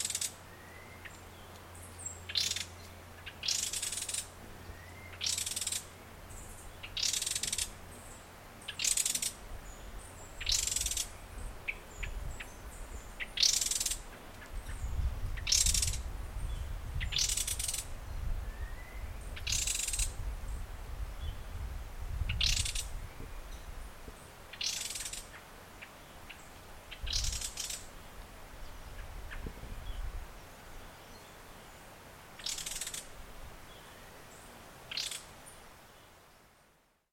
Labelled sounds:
Grey-breasted Wood Wren (Henicorhina leucophrys)
- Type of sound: call